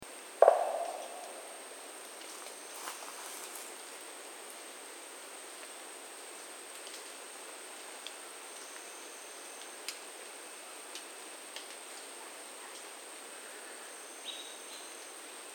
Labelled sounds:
Red-necked Woodpecker (Campephilus rubricollis)
- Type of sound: display knock
- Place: Rio Caura south of Maripa, Bolivar, Venezuela
- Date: 2007-01-05